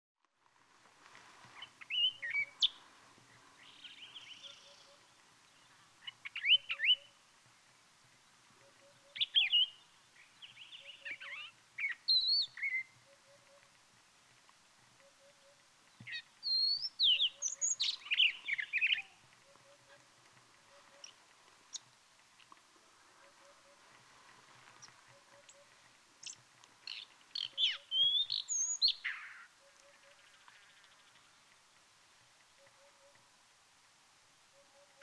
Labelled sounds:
Sabota Lark (Calendulauda sabota)
- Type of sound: song
- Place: Namibgrens guest farm, Namibia
- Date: 2016-11-06 8:00